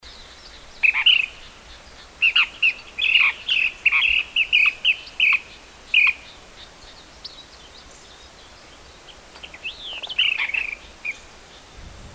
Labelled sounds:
Ash-throated Flycatcher (Myiarchus cinerascens)
- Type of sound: call
- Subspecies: cinerascens
- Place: Kerr Wildlife Management Area, Kerr County, Texas, United States
- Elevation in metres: 650
- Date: 2013-06-27 08:00